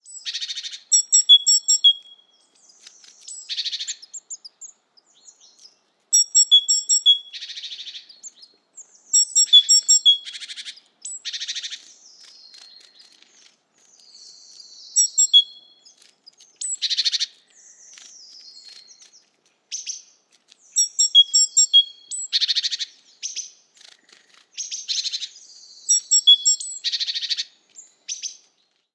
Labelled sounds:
Great Tit (Parus major)
- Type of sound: call
- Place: Baggböle, Umeå, Västerbottens län, Sweden
- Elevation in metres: 10
- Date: 2022-03-07 09:00